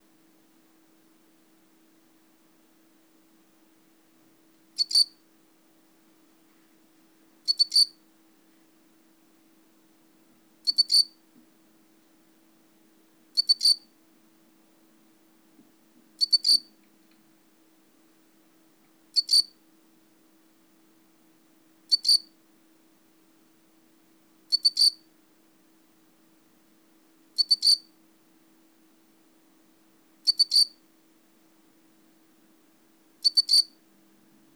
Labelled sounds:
Truljalia versicolor
- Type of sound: calling song
- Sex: male
- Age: adult
- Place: Chiang Mai, foothills of Doi Suthep, Huei Kaeo to Monthatarn Waterfall, Thailand
- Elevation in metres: 450
- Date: 1997-05-12 21:00
- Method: studio recording
- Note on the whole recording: Filename: 0856.wav; light: dark; tape: TDK SA-X90; tape no.: SO3/97:100-140